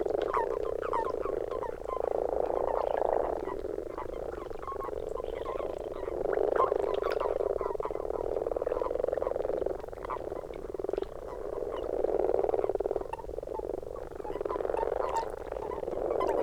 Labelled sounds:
Common Frog (Rana temporaria)
- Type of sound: advertisement call